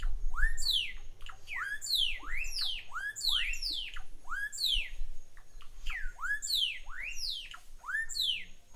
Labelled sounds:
Melodious Blackbird (Dives dives)
- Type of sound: song
- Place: Benito Juárez, Catemaco, Veracruz, Mexico
- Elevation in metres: 420
- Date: 2017-06-09 08:55
- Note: Recording file not modified. Two birds were placed on trees in a rural environment